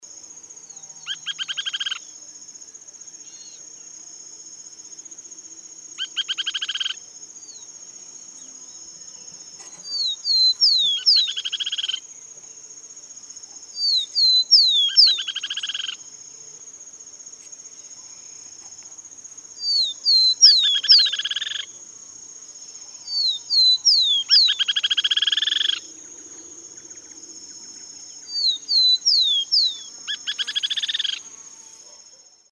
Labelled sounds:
Cinereous-breasted Spinetail (Synallaxis hypospodia)
- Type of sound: Song
- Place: Passo do Lontra, Pantanal de Miranda, MS, Brazil
- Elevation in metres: 90
- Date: 2000-01-15 06:35
- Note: Grassland with scattered bushes